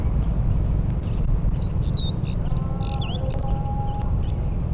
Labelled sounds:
Moussier's Redstart (Phoenicurus moussieri)
- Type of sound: song
- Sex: male
- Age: adult
- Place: Sidi Binzarne, Province de Chtouka Ait Baha, Souss Massa, Morocco
- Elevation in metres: 30
- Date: 2024-03-03 19:00
- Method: in the hand